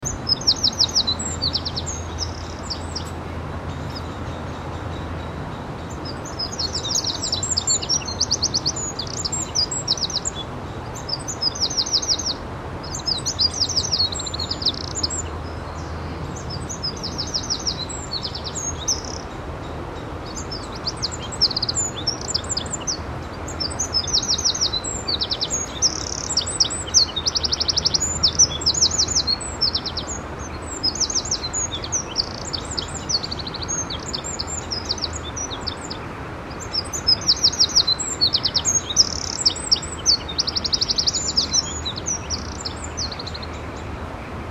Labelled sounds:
Eurasian Wren (Troglodytes troglodytes)
- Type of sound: song
- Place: Sande, Friesland, Niedersachsen, Alt-Marienhausen, Germany
- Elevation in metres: 2
- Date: 2015-02-08 17:36
- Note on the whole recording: three individuals seen in bushes, relativly close to each other, at least two were vocalising, recording follows XC213546 after a break of 10 to 20 secounds